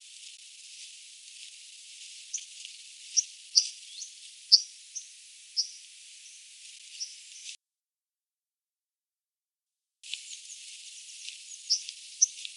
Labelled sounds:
White-throated Dipper (Cinclus cinclus)
- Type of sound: flight call
- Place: Augsburg, Lech km 47, 0--km 50, 4, Germany
- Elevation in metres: 500
- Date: 2014-01-16 09:00
- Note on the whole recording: In mixed forest - at riverside of "Lech" --- bird was flighting 50 cm above river